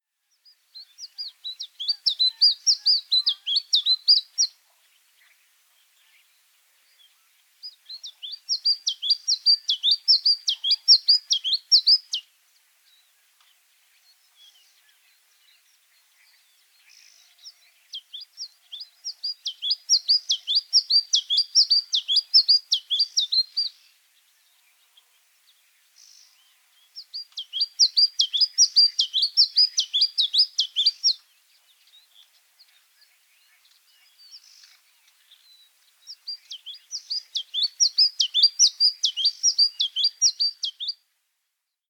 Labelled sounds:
Common Chiffchaff (Phylloscopus collybita)
- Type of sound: song
- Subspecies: tristis
- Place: Akkol lake, Zhambyl province, Kazakhstan
- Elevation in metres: 400
- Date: 2015-05-22 07:30